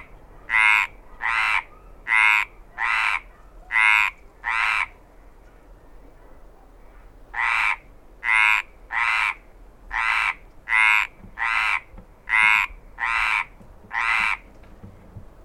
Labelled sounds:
Mediterranean Tree Frog (Hyla meridionalis)
- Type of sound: advertisement call